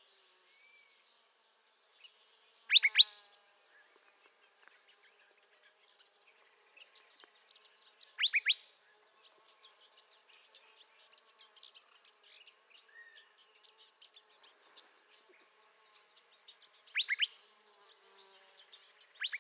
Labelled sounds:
Curve-billed Thrasher (Toxostoma curvirostre)
- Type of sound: call